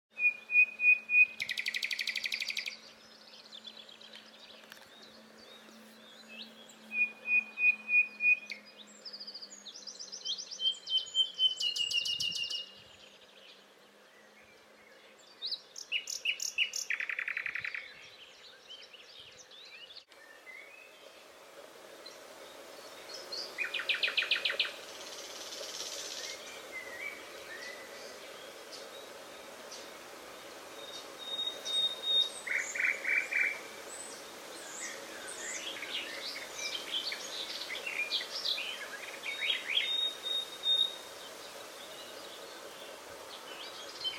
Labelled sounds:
Common Nightingale (Luscinia megarhynchos)
- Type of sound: song
- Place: Marbæk plantage, Esbjerg Municipality, Region Syddanmark, Denmark
- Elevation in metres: 20
- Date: 2011-05-31